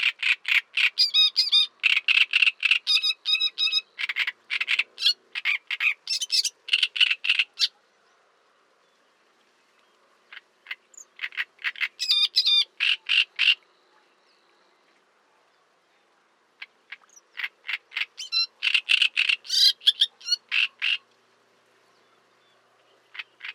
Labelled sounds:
Great Reed Warbler (Acrocephalus arundinaceus)
- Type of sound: song